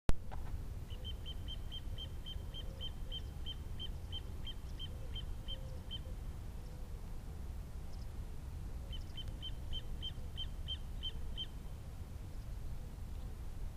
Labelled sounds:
Little Ringed Plover (Charadrius dubius)
- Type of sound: call
- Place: Oder-Spree (near Spreenhagen), Brandenburg, Germany
- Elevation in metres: 40
- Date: 2014-08-10 06:00